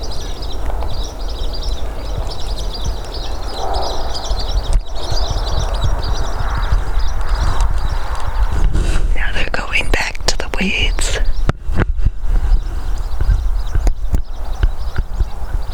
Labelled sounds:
American Tree Sparrow (Spizelloides arborea)